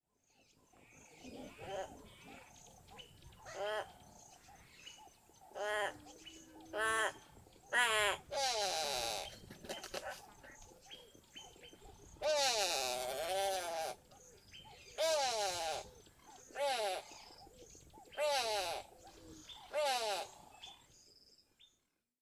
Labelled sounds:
Grey Go-away-bird (Crinifer concolor)
- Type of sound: call
- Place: Mahango, Namibia
- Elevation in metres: 1000
- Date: 2020-01-15 16:00